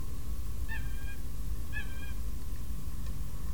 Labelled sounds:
Eurasian Coot (Fulica atra)
- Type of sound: flight call, nocturnal flight call
- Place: Great Britain (near Hunmanby), North Yorkshire, England, United Kingdom
- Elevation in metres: 60
- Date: 2021-02-22 02:21